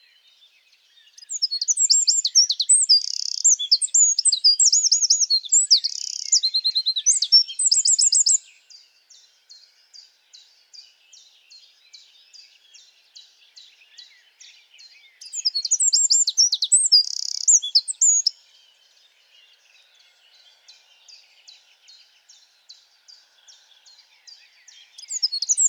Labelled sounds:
Eurasian Wren (Troglodytes troglodytes)
- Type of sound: song
- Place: Hesse (near Frankfurt am Main), Darmstadt, Hessen, Germany
- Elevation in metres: 160
- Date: 2021-06-11 05:00